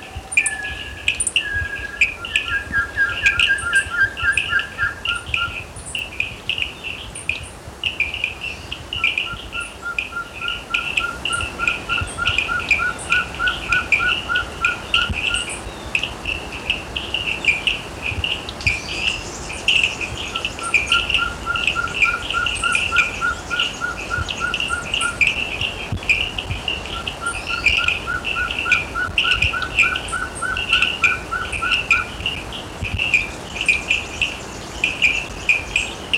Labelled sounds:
Andean Pygmy Owl (Glaucidium jardinii)
- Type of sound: duet
- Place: Azuay: Cañayacu 7 km NNE Chaucha, Ecuador
- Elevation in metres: 3000
- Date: 1995-02-08 7:02